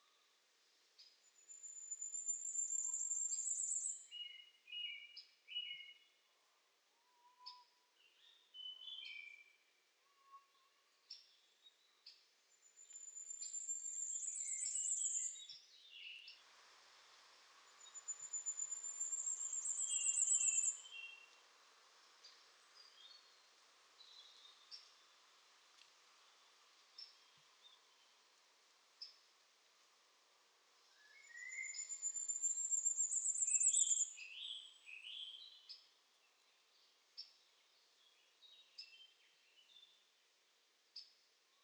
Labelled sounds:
Common Firecrest (Regulus ignicapilla)
- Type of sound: song
- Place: Rochefort-en-Yvelines, Yvelines, Île-de-France, France
- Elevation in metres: 110
- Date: 2020-05-16 21:00